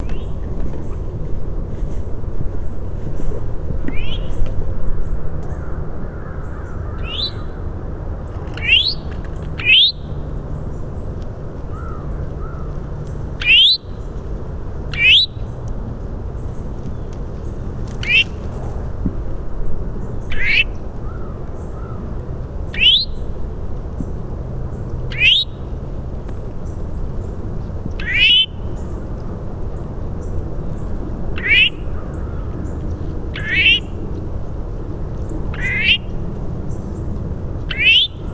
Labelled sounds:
Eastern Towhee (Pipilo erythrophthalmus)
- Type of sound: call
- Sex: male
- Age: adult
- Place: Monticello, Jefferson County, Florida, United States
- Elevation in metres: 70
- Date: 2024-01-04 09:30
- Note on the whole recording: Unmodified recording of male in low shrub in grassy open area near pine trees. Kestrel was actively hunting nearby at the time of this recording. Other towhees had been heard earlier. Other birds in area: Several cardinals and Palm Warblers, Eastern Phoebe, Carolina Wren. Temp. in low 40s, clear, blue sky, wind calm